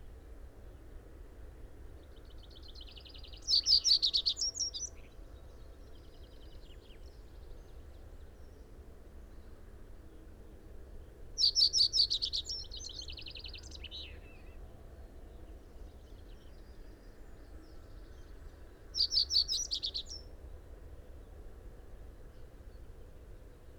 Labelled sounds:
Common Reed Bunting (Emberiza schoeniclus)
- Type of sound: song